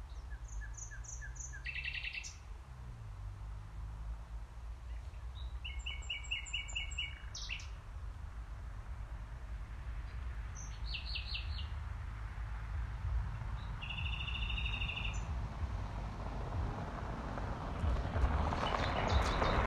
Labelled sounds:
Common Nightingale (Luscinia megarhynchos)
- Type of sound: song